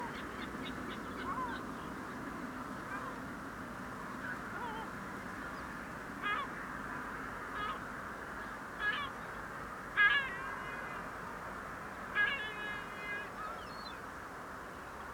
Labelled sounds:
Lesser Black-backed Gull (Larus fuscus)
- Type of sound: call
- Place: Limours, Essonne, Île-de-France, France
- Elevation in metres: 170
- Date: 2019-05-12 20:30
- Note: 9 birds coming to a halt